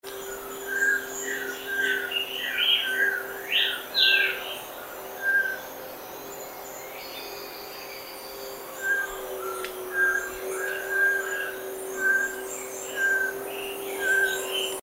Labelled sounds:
Rufous Vanga (Schetba rufa)
- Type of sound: call
- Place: Chez Arol, Masoala NP, Madagascar
- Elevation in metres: 200
- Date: 2013-12-07 08:30